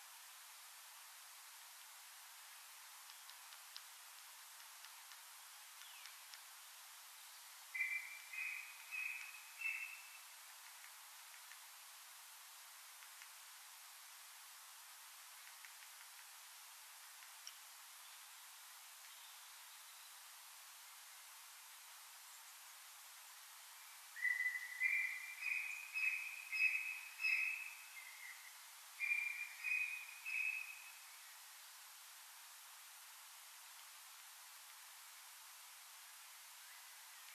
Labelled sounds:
Lesser Spotted Eagle (Clanga pomarina)
- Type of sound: call